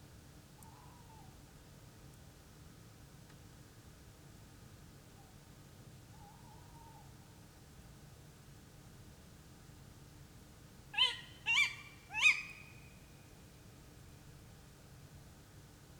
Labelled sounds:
Tawny Owl (Strix aluco)
- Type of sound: call